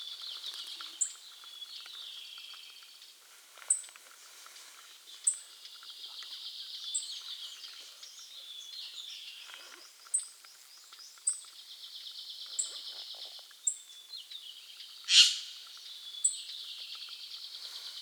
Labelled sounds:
Yellow-browed Bunting (Emberiza chrysophrys)
- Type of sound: call, flight call
- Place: Slyudyansky District, Irkutskaya oblast, Russian Federation
- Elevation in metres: 500
- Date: 2019-06-27 05:00